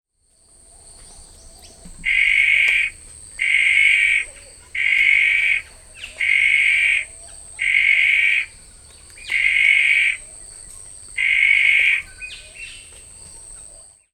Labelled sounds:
Desert Tree Frog (Litoria rubella)
- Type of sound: advertisement call
- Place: Julatten, Mareeba Shire, Queensland, Australia
- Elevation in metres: 460
- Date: 2020-01-16 16:30